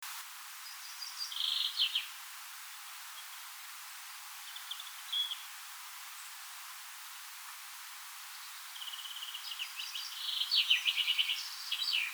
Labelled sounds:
Common Chaffinch (Fringilla coelebs)
- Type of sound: song
- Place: Siebentischwald, Augsburg, Bavarian Swabia, Bavaria -weLAGERÄ-kl.tan2, Germany
- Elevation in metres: 500
- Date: 2016-05-10 18:00